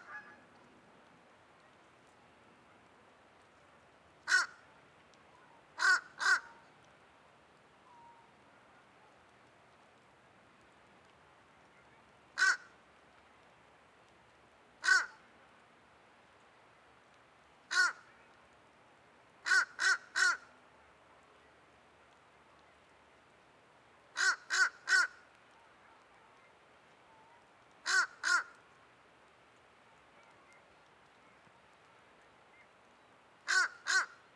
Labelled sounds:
Fish Crow (Corvus ossifragus)